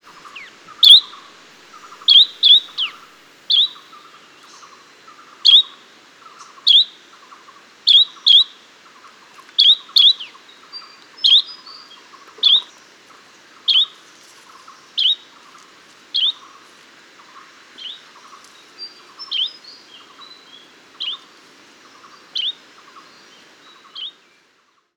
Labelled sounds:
Hill Prinia (Prinia superciliaris)
- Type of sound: song
- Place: Ta Nung Valley Da Lat, Lam Dong, Vietnam
- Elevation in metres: 1200
- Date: 2013-01-05 08:32